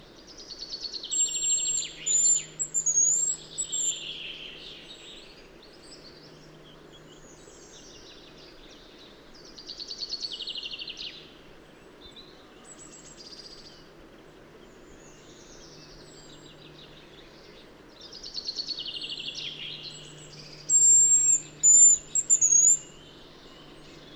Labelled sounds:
Hazel Grouse (Tetrastes bonasia)
- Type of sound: song
- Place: Baggböle, Umeå, Västerbottens län, Sweden
- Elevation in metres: 10
- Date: 2018-04-18 08:00